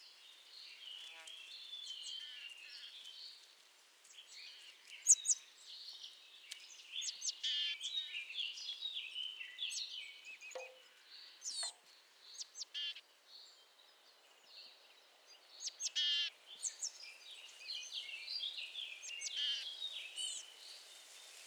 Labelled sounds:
Willow Tit (Poecile montanus)